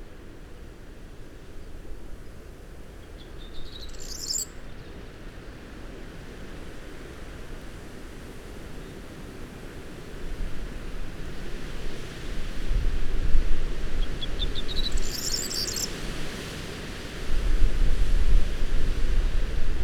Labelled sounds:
Corn Bunting (Emberiza calandra)
- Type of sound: song